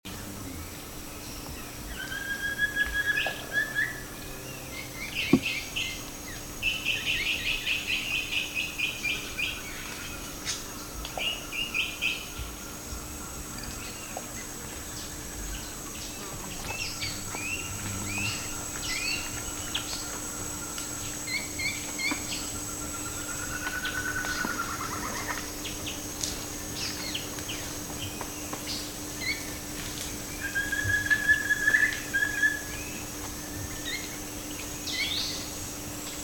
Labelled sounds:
Wing-barred Piprites (Piprites chloris)
- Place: PNN Chiribiquete, cunaré- Amú, Colombia
- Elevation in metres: 350
- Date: 2001-01-02